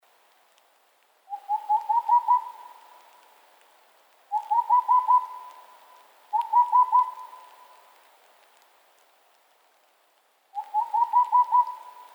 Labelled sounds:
Boreal Owl (Aegolius funereus)
- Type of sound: song
- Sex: male
- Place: Gmina Krzynowłoga Mała (near Grabowo-Zawady), Przasnysz County, Masovian Voivodeship, Poland
- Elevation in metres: 190
- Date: 2013-05-01 21:30